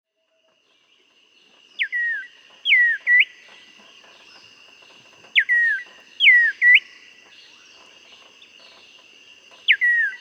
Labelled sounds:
African Emerald Cuckoo (Chrysococcyx cupreus)
- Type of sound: song
- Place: Kakum NP, Ghana
- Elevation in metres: 140
- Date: 2017-11-04 08:42